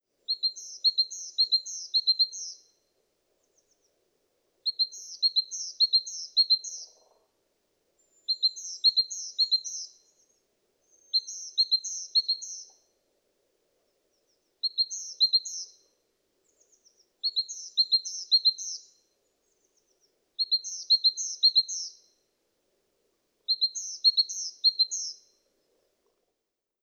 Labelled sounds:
Great Tit (Parus major)
- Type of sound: song
- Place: Vindeln, Vindeln Municipality, Västerbottens län, Sweden
- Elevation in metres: 170
- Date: 2019-03-01 05:00